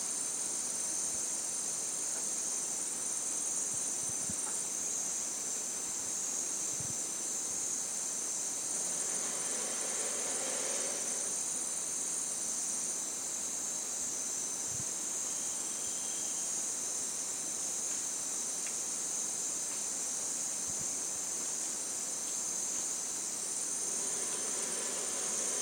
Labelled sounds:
Greater Yellow-headed Vulture (Cathartes melambrotus)
- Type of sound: call